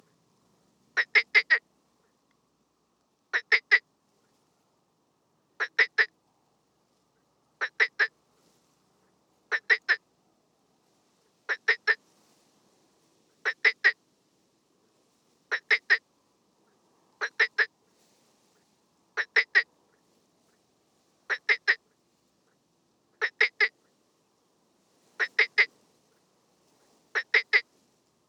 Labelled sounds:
Balkan frog (Pelophylax kurtmuelleri)
- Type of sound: advertisement call
- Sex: male
- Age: adult
- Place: Daviaud - Les Ores - Van002, France
- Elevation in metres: 0
- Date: 2023-04-18 16:51